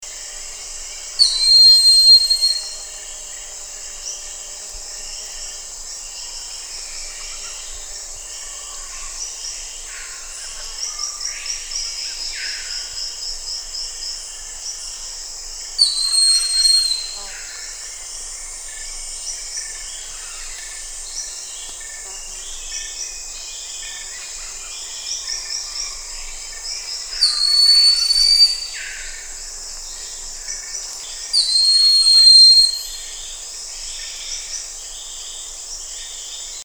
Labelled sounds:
Broad-winged Hawk (Buteo platypterus)
- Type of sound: canto
- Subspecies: platypterus
- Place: Fazenda Santa Carmen - MD, Porto Velho-RO, Rondônia, Brazil
- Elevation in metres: 140
- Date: 2015-11-09 08:15
- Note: habitat:Amazônia - Terra Firme; recorder:Sony PCM-M10; microphone:Sennheiser ME-066; volume setting:7.; weather:Ensolarado